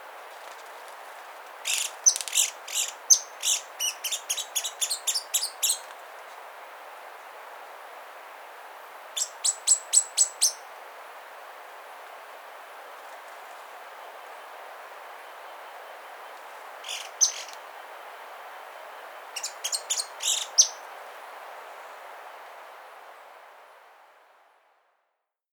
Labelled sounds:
Flavescent Flycatcher (Myiophobus flavicans)
- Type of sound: call, song
- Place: El Silencio-El Rancho, Cañón del Combeima, Ibagué, Tolima, Colombia
- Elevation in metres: 3000
- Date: 2020-08-16 11:30
- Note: same ind. as XC583134